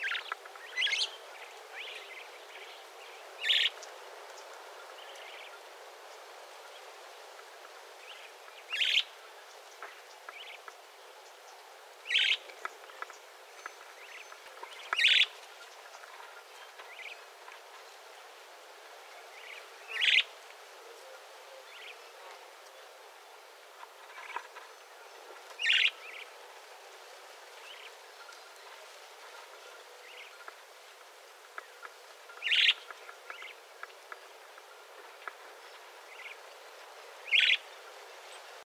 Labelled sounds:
Lesser Blue-eared Starling (Lamprotornis chloropterus)
- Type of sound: call